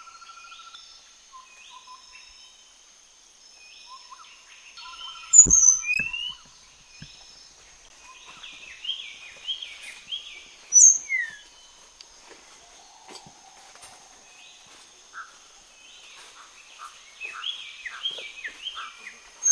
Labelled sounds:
Sunda Blue Flycatcher (Cyornis caerulatus)
- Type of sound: song